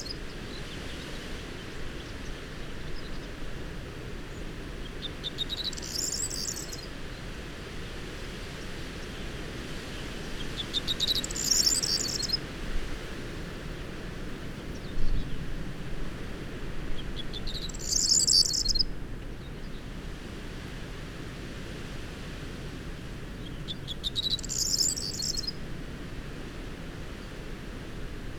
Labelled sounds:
Corn Bunting (Emberiza calandra)
- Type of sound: song